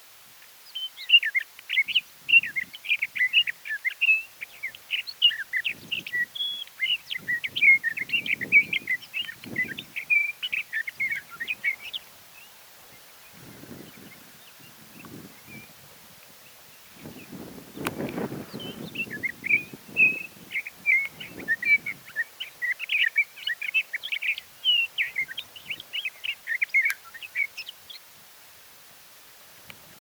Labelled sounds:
Sage Thrasher (Oreoscoptes montanus)